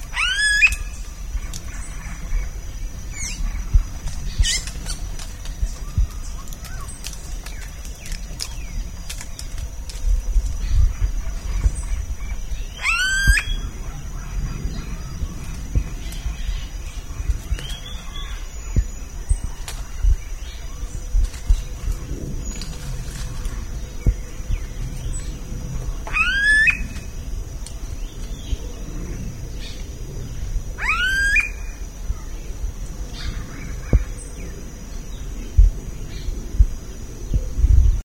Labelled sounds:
Smooth-billed Ani (Crotophaga ani)
- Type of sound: song